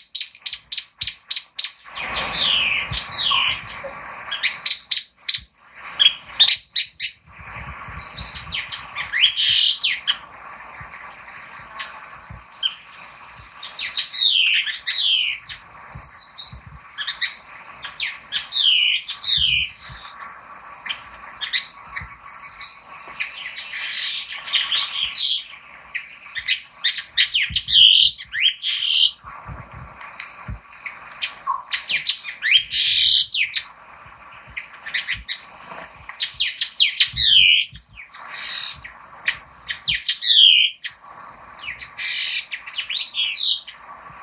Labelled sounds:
Bar-throated Minla (Actinodura strigula)
- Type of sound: call